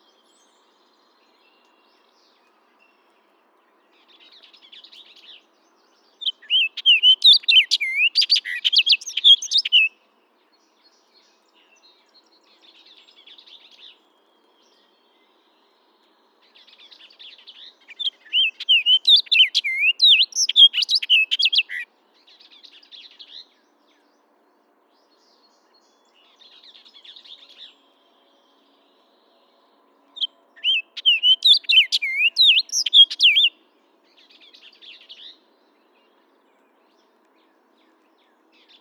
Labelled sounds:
Orchard Oriole (Icterus spurius)
- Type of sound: song